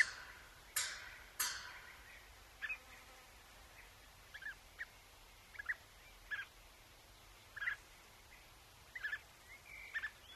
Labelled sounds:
European Bee-eater (Merops apiaster)